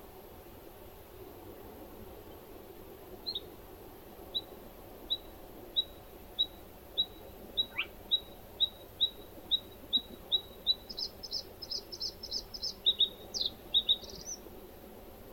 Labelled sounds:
Bluethroat (Luscinia svecica)
- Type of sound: song